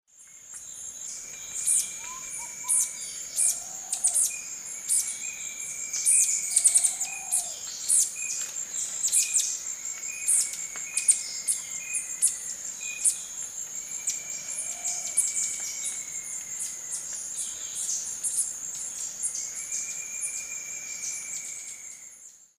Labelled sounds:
Emerald Tanager (Tangara florida)
- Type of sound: begging call, call
- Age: adult, juvenile
- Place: Esmeraldas: Playa de Oro, foothill zone ca. 7 km E of village, Río Santiago, Ecuador
- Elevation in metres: 450
- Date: 1997-06-22
- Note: Moore et al. 2013: Bird Sounds of Ecuador DVD 2 juveniles